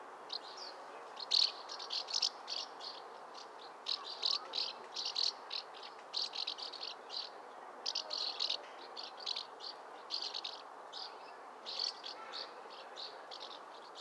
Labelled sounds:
Common House Martin (Delichon urbicum)
- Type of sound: flight call